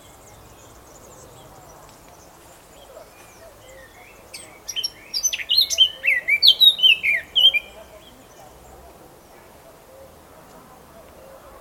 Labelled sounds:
Eurasian Blackcap (Sylvia atricapilla)
- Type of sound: song